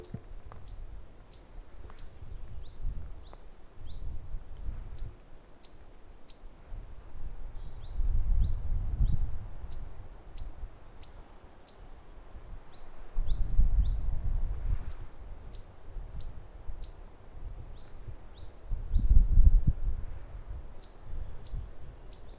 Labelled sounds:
Coal Tit (Periparus ater)
- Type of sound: song
- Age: adult
- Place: Rum Ferry Terminal, Highland Council, Scotland, United Kingdom
- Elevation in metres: 10
- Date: 2021-03-20 09:30
- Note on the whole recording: 2 birds dueting